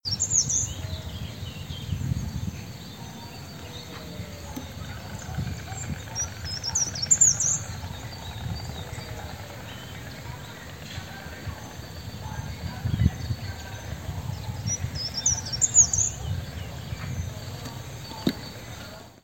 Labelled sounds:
Short-toed Treecreeper (Certhia brachydactyla)
- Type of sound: song
- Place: Soto del Real - Reserva de la biosfera Cuencas altas de los ríos Manzanares, Lozoya y Guadarrama, Spain
- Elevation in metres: 950
- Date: 2020-03-11 12:41